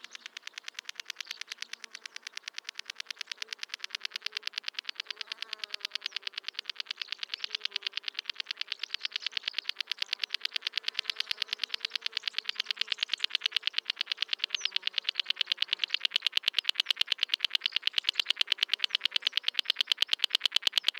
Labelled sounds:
Brown Bush Warbler (Locustella luteoventris)
- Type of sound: song